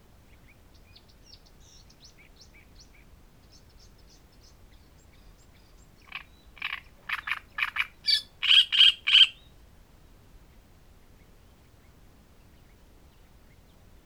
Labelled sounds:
Great Reed Warbler (Acrocephalus arundinaceus)
- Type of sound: song